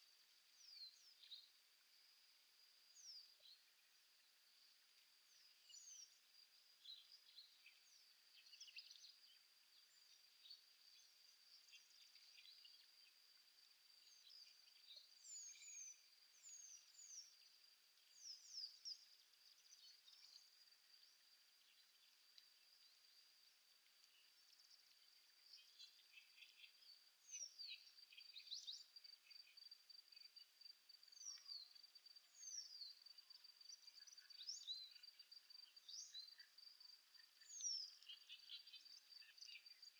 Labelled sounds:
Chinese Penduline Tit (Remiz consobrinus)
- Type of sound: song